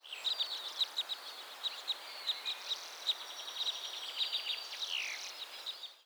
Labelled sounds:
Red Crossbill (Loxia curvirostra)
- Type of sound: flight call
- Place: Kõrgessaare Parish, Hiiumaa, Estonia
- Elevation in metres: 20
- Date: 2021-05-14 07:00
- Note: HPF, NR, strong wind